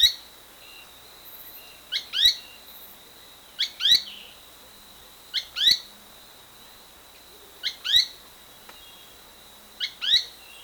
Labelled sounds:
Azara's Spinetail (Synallaxis azarae)
- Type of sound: song